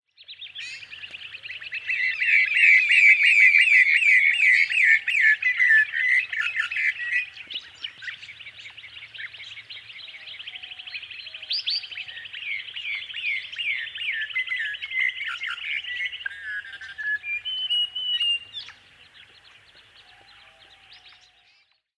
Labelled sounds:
Spiny-cheeked Honeyeater (Acanthagenys rufogularis)
- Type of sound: song
- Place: White Cliffs, Central Darling Shire Council, New South Wales, Australia
- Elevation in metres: 160
- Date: 2020-08-25 06:30